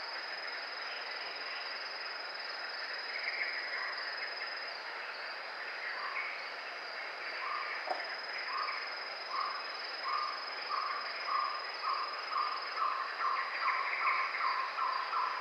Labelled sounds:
Javan Owlet (Glaucidium castanopterum)
- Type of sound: song